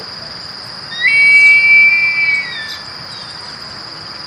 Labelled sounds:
Great Black Hawk (Buteogallus urubitinga)
- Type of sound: song
- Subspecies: urubitinga
- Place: Santa Rita do Novo Destino, Goiás, Chácara Jayrson, Brazil
- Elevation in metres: 500
- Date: 2019-06-16 7:22